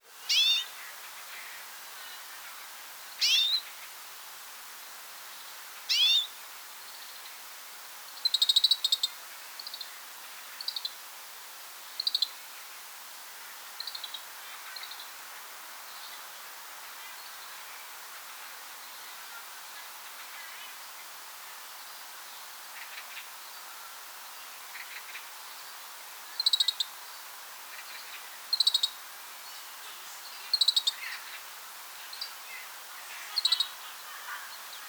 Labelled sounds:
Grey-capped Greenfinch (Chloris sinica)
- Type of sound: song
- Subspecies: sinica
- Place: 园博园, Beijing, Beijing, China
- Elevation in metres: 70
- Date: 2023-04-02 16:00
- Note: singing at the top of the tree